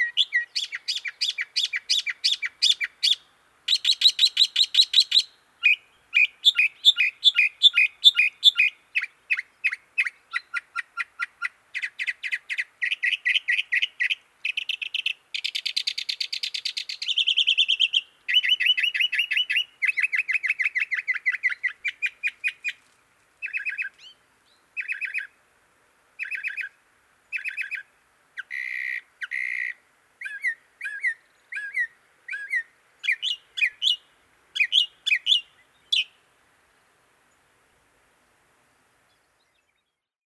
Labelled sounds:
Northern Mockingbird (Mimus polyglottos)
- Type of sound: song